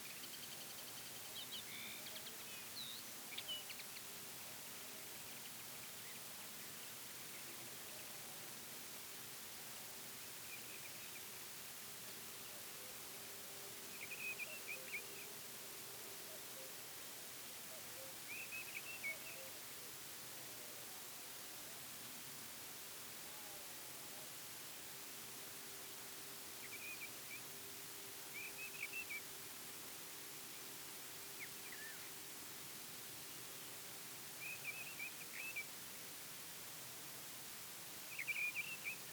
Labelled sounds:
Mistle Thrush (Turdus viscivorus)